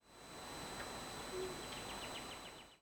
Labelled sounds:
Eurasian Eagle-Owl (Bubo bubo)
- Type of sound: call
- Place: Hov, Uppsala, Uppsala län, Sweden
- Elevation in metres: 30
- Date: 2022-05-04 02:39